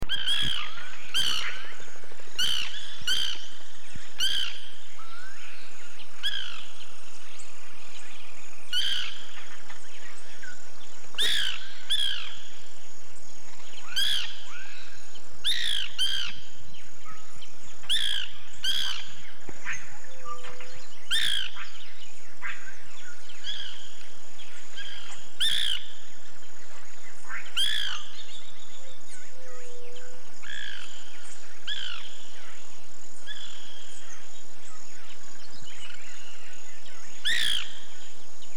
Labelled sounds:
White Woodpecker (Melanerpes candidus)
- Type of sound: call
- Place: Reserva Ecológica de Guapiaçu, RJ, Brazil
- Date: 2007-07-02 15:00